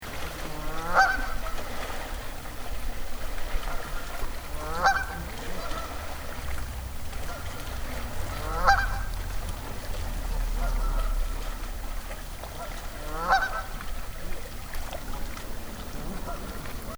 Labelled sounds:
Canada Goose (Branta canadensis)
- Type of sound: call
- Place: Essex Ferry Dock NY (near Essex), Essex County, New York, United States
- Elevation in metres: 30
- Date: 2016-09-23 19:24